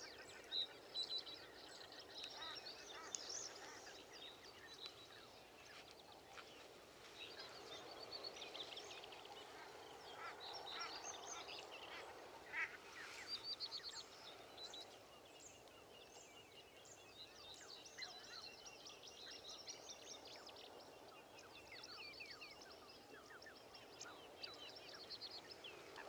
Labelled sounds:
Common Shelduck (Tadorna tadorna)
- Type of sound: flight call